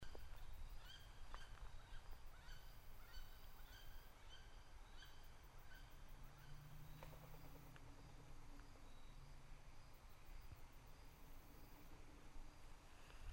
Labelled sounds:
Wood Duck (Aix sponsa)
- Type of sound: alarm call
- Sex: female
- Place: Brinton Brook Sanctuary, Croton, New York, United States
- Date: 2012-09-24 15:00
- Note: Flushing hen